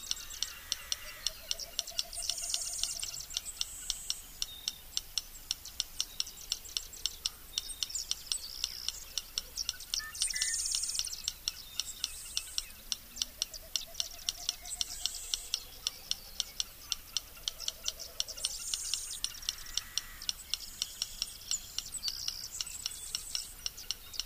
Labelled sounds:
Yellow Rail (Coturnicops noveboracensis)
- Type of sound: song